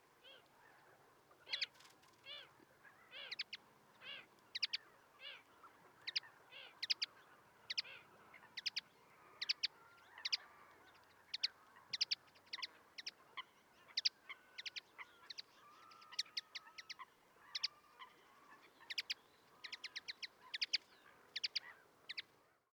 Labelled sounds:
Common Linnet (Linaria cannabina)